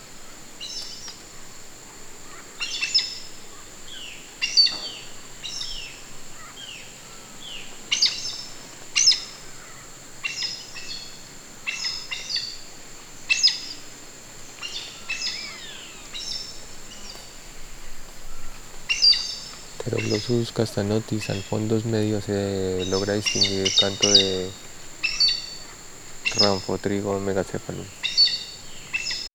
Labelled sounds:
Chestnut-eared Aracari (Pteroglossus castanotis)